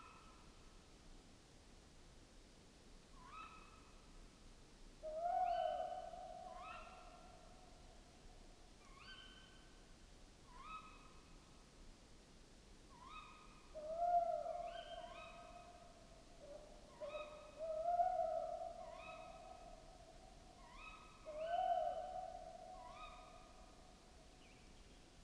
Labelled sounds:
Tawny Owl (Strix aluco)
- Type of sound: song